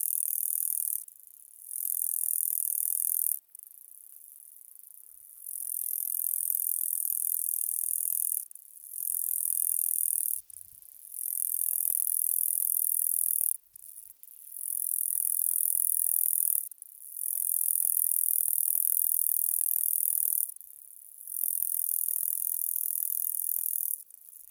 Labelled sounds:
Heath Bushcricket (Gampsocleis glabra)
- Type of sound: calling song